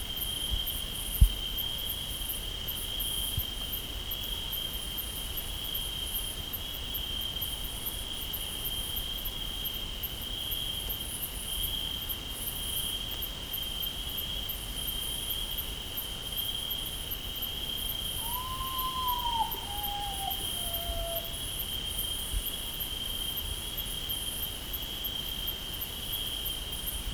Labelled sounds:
Common Potoo (Nyctibius griseus)